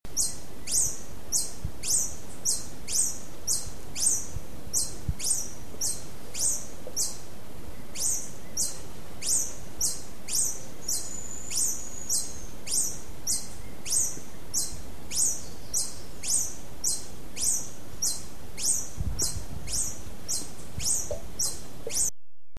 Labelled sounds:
Scale-throated Hermit (Phaethornis eurynome)
- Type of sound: Song
- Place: Mata do Bule, Londrina - PR, Brazil
- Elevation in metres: 600
- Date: 2010-07-01 7:39